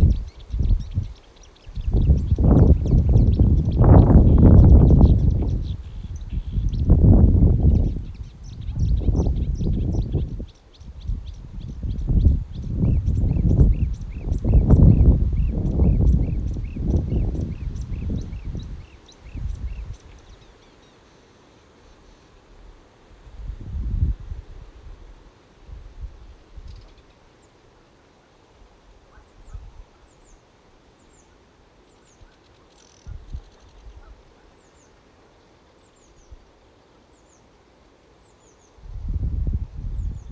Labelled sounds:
Marsh Warbler (Acrocephalus palustris)
- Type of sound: song